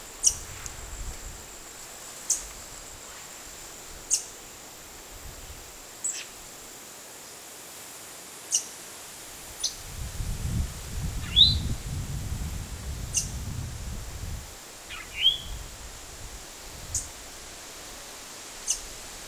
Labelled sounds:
Eastern Towhee (Pipilo erythrophthalmus)
- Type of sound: call
- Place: Marshall Township (near Wexford), Allegheny County, Pennsylvania, United States
- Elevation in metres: 320
- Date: 2011-08-09 12:40
- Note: No modification. State Game Land No. 203